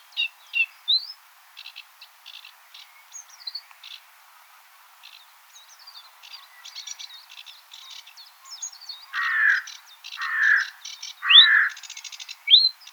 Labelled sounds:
Sedge Warbler (Acrocephalus schoenobaenus)
- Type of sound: song